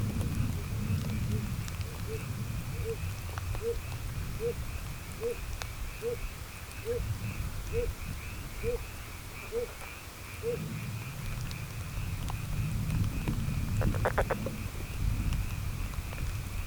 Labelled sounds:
Von Schrenck's Bittern (Ixobrychus eurhythmus)
- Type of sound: song